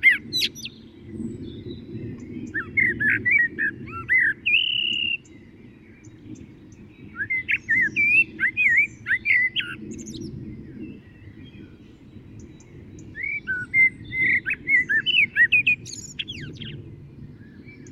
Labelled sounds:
Common Blackbird (Turdus merula)
- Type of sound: song